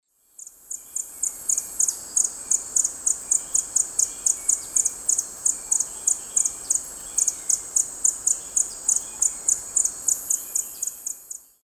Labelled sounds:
Purple-chested Hummingbird (Polyerata rosenbergi)
- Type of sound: alarm call
- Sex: female
- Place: Esmeraldas: Playa de Oro, foothill zone ca. 7 km E of village, Río Santiago, Ecuador
- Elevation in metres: 150
- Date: 1997-02-28